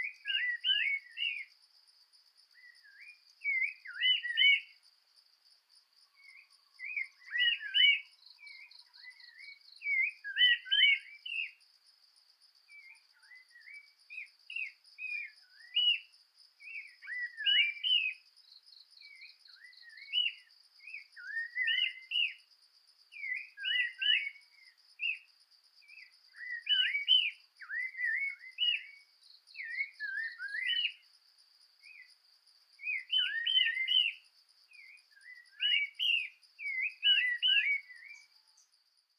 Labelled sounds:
Abbott's Babbler (Malacocincla abbotti)